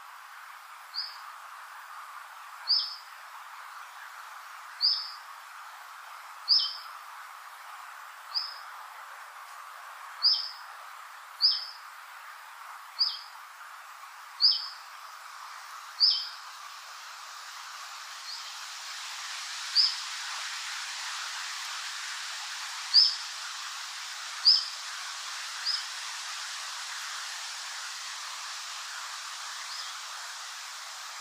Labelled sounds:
Common Chiffchaff (Phylloscopus collybita)
- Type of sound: call